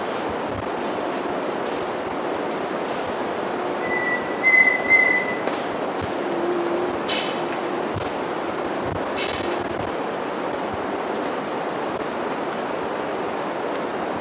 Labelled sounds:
White-bellied Antpitta (Grallaria hypoleuca)